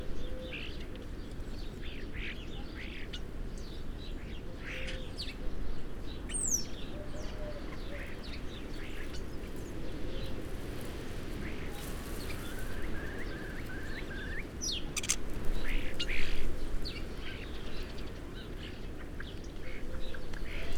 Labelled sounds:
Common Starling (Sturnus vulgaris)
- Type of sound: call
- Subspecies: vulgaris
- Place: Ryedale District (near Helperthorpe), North Yorkshire, England, United Kingdom
- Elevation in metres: 80
- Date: 2018-03-18 05:36